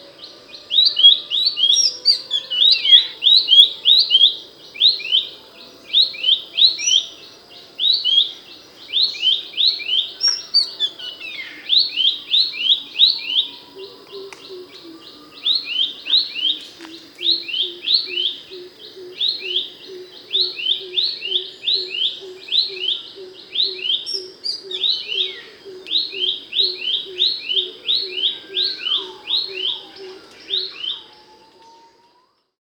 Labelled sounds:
Buff-breasted Babbler (Pellorneum tickelli)
- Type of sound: song